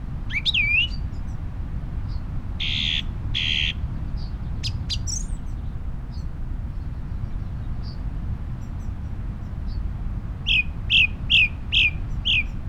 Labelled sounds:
Song Thrush (Turdus philomelos)
- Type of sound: song